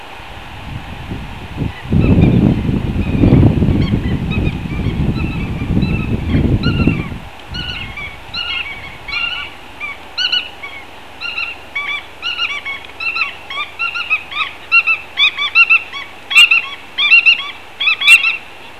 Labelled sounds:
Bar-tailed Godwit (Limosa lapponica)
- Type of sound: nocturnal flight call
- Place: Sare, Pyrénées-Atlantiques, Nouvelle-Aquitaine, France
- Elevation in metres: 440
- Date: 2022-09-28 21:12